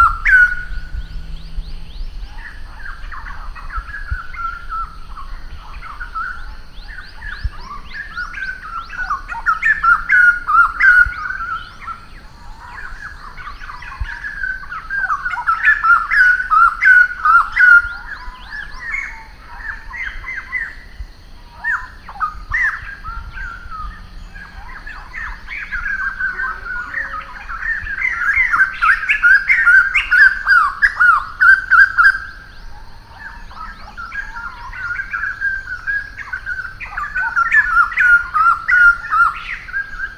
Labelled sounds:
White-crested Laughingthrush (Garrulax leucolophus)
- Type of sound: song